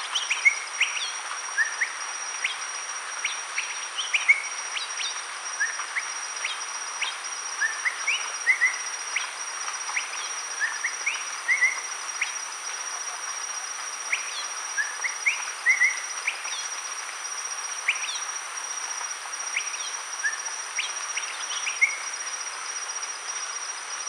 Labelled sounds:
Philippine Fairy-bluebird (Irena cyanogastra)
- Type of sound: song